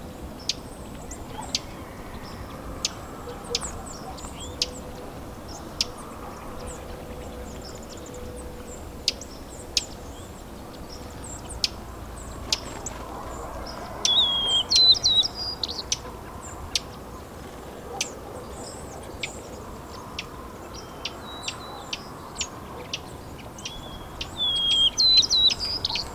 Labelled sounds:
Red Fox Sparrow (Passerella iliaca)